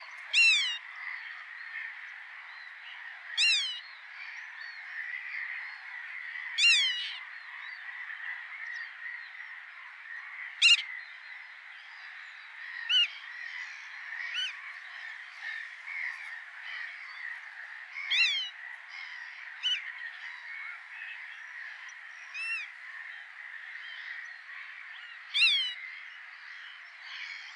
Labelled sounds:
Black-tailed Godwit (Limosa limosa)
- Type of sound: alarm call
- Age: adult
- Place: Diepholz (near Stemshorn), Detmold, Niedersachsen, Germany
- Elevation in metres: 40
- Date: 2021-06-01 13:24
- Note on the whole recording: One bird at the ground, from 01:10.5 on a second bird is calling